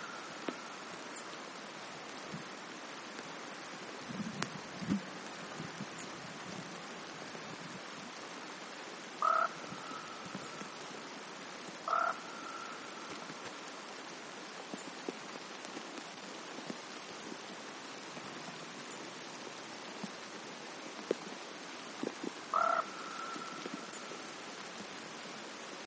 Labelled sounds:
Northern Raven (Corvus corax)
- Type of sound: call